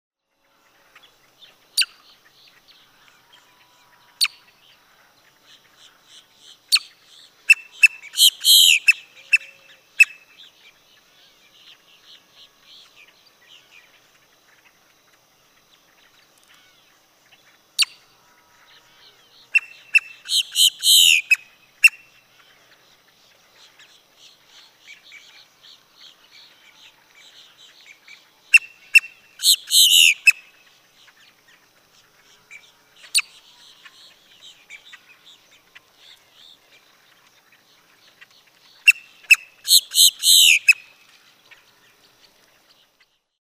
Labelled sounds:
Boat-tailed Grackle (Quiscalus major)
- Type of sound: call, song
- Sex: male
- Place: Viera Wetlands, Florida, United States
- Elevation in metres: 10
- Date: 2019-01-01 07:12